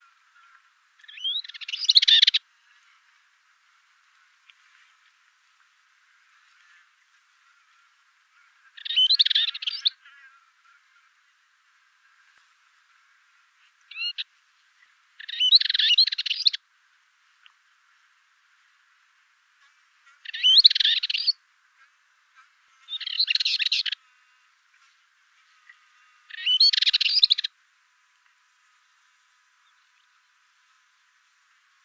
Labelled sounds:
Dartford Warbler (Curruca undata)
- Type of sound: call, song
- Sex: male
- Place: Isola del Giglio, Provincia di Grosseto, Toscana, Italy
- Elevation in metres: 70
- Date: 2015-03-30 14:30